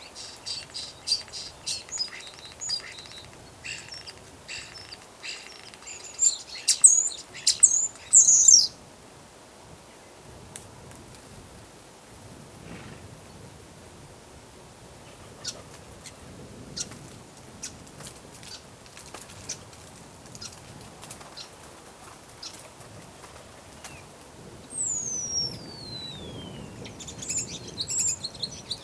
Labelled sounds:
Common Starling (Sturnus vulgaris)